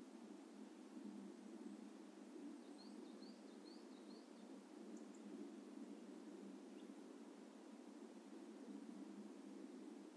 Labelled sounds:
Coal Tit (Periparus ater)
- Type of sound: call